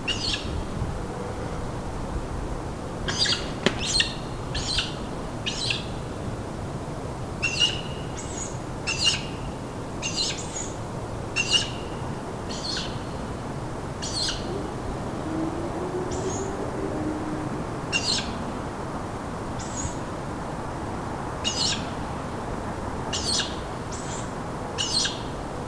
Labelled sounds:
Tawny Owl (Strix aluco)
- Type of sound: begging call